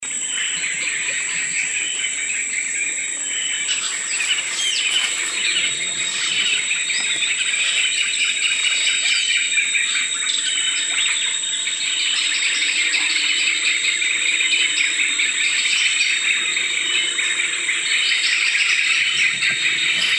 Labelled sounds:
White-fronted Nunbird (Monasa morphoeus)
- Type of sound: call
- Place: Pantiacolla Lodge, Madre de Dios, Peru
- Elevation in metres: 420
- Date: 2019-09-28 10:22